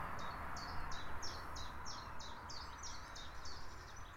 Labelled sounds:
Common Chiffchaff (Phylloscopus collybita)
- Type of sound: song
- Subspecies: collybita
- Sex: male
- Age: adult
- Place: Great Britain, North Yorkshire, England, United Kingdom
- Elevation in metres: 30
- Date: 2020-05-04 06:00